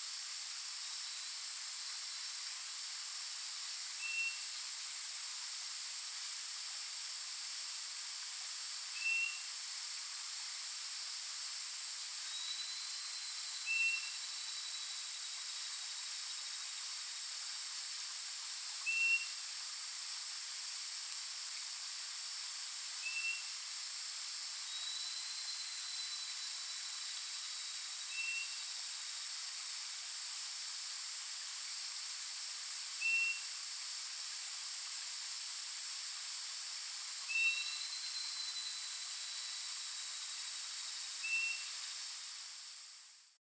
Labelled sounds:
Short-tailed Scimitar Babbler (Napothera danjoui)
- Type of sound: song